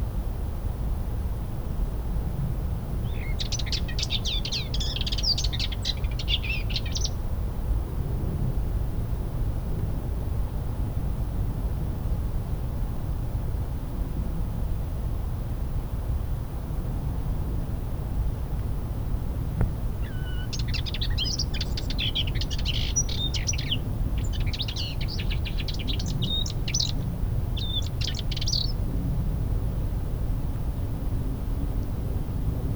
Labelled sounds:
Eastern Subalpine Warbler (Curruca cantillans)
- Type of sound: song